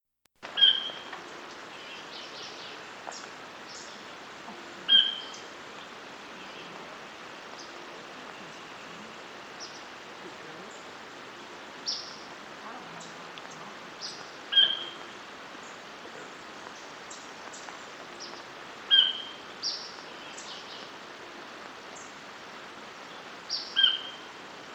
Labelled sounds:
Narino Tapaculo (Scytalopus vicinior)
- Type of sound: call
- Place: Mashpi Road, Pichincha, Ecuador
- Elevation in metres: 1300
- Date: 2012-02-26 8:00